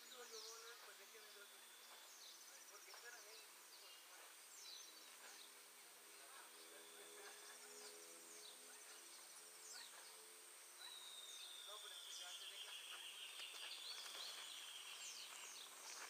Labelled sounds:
White-bellied Antbird (Myrmeciza longipes)
- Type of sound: song